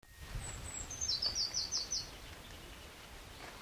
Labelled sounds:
Eurasian Blue Tit (Cyanistes caeruleus)
- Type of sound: song
- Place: castaño del robledo, huelva, andalucía, Spain
- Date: 2015-05-19